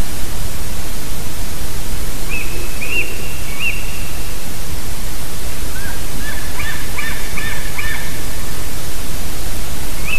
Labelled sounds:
White-tailed Eagle (Haliaeetus albicilla)